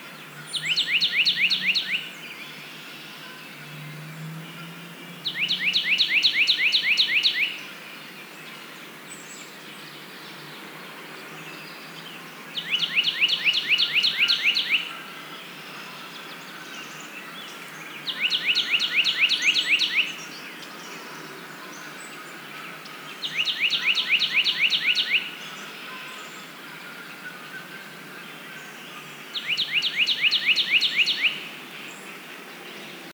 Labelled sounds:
Carolina Wren (Thryothorus ludovicianus)
- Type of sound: song